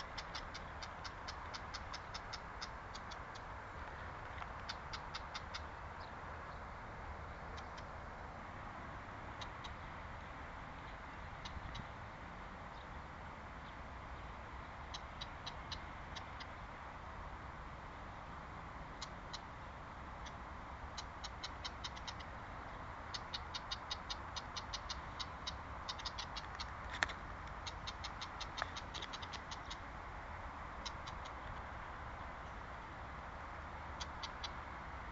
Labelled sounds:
Red-backed Shrike (Lanius collurio)
- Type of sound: alarm call